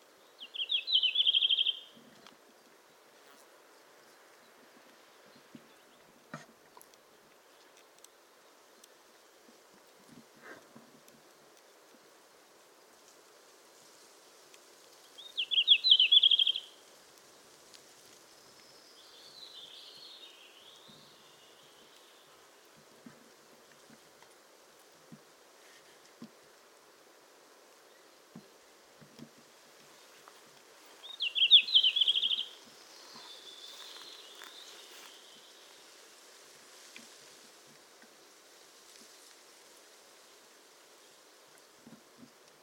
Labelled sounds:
Red-flanked Bluetail (Tarsiger cyanurus)
- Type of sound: song